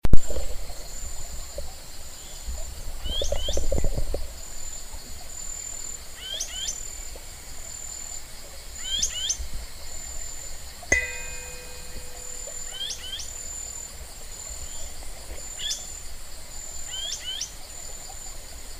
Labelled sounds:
Buff-vented Bulbul (Iole crypta)
- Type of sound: call
- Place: Khao Pra - Bang Khram Wildlife Sanctuary, Tambon Khlong Thom Nuea, Amphoe Khlong Thom, Chang Wat Krabi, Thailand
- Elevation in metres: 50
- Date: 2013-08-09 18:00